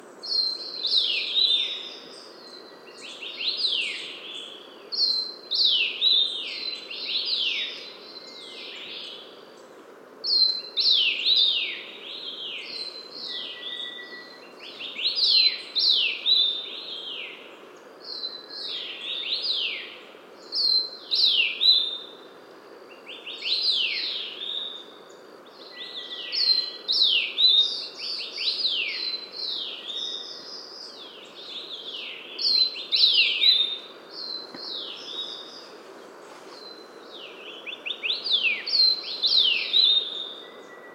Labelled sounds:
Steere's Liocichla (Liocichla steerii)
- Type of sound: song
- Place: Nanheng, Taiwan
- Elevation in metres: 1000
- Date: 2020-04-13 04:30